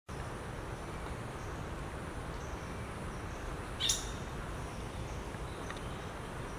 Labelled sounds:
Olive Bulbul (Iole viridescens)
- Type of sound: call
- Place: Perlis State Park, Perlis, Malaysia
- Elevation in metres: 440
- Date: 2020-12-19 09:30